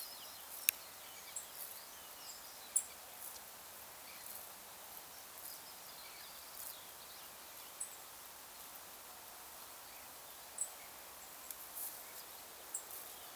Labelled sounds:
Song Thrush (Turdus philomelos)